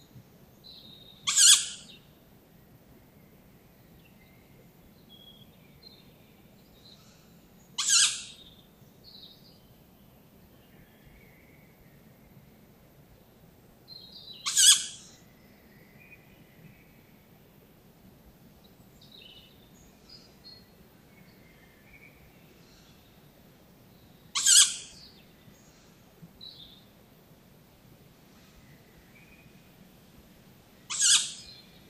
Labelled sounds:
Tawny Owl (Strix aluco)
- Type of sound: call